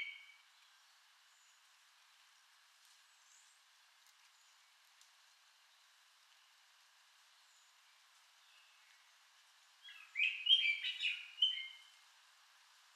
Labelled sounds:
Blue Mockingbird (Melanotis caerulescens)
- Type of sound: song